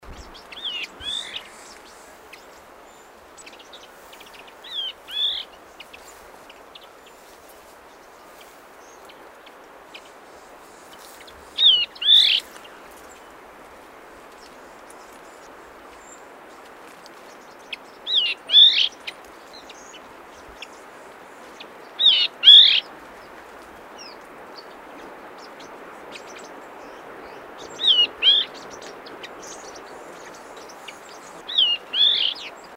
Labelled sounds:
Rufous-capped Babbler (Cyanoderma ruficeps)
- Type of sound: call
- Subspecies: ruficeps
- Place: Yangkhil Resort, Trongsa, Bhutan
- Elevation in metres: 2100
- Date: 2012-11-09 10:00
- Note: Several birds seen here moving through roadside vegetation above town before the Yangkil Resort but this is the closest location